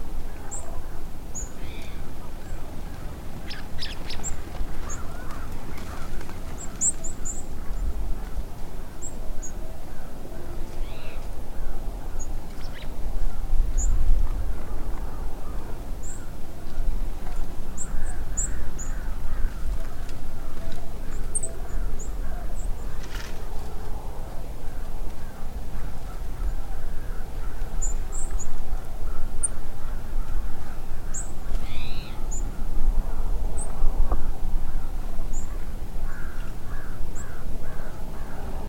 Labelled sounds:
White-crowned Sparrow (Zonotrichia leucophrys)
- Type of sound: call